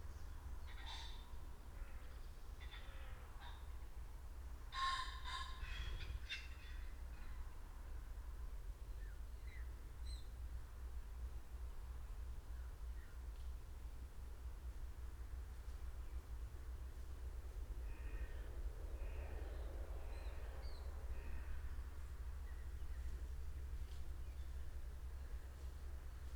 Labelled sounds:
Common Pheasant (Phasianus colchicus)
- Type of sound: call